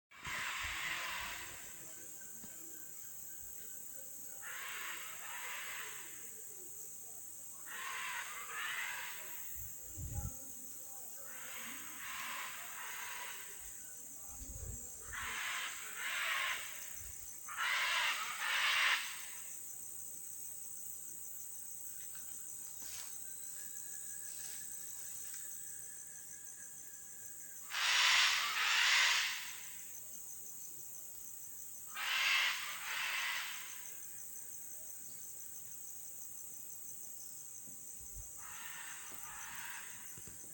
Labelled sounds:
Scarlet Macaw (Ara macao)
- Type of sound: song
- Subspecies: macao
- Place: Pôrto Acre, Porto Acre, State of Acre, Brazil
- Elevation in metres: 150
- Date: 2018-04-29 14:30